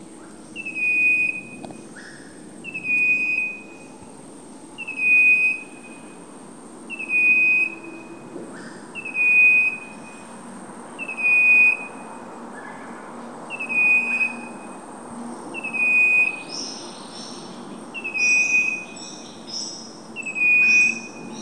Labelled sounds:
Striped Wren-Babbler (Kenopia striata)
- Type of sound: song
- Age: adult
- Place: Gunung Arong Forest Reserve, Mersing (near Endau), Johor, Malaysia
- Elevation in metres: 10
- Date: 2019-10-15 08:30
- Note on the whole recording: Close to the forest floor near a fallen tree trunk